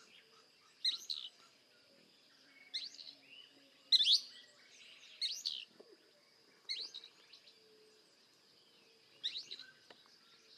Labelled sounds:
Thick-billed Kingbird (Tyrannus crassirostris)
- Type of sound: call